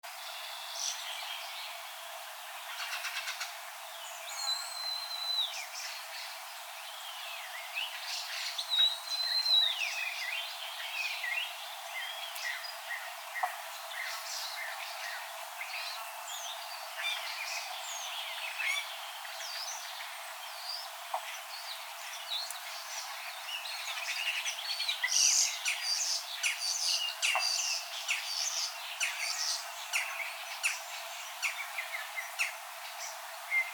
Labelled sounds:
Common Starling (Sturnus vulgaris)
- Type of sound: song
- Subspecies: vulgaris
- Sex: male
- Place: Cheboksary, gorod Cheboksary, Республика Чувашская - Чувашия, Russian Federation
- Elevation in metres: 190
- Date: 2014-05-24 14:30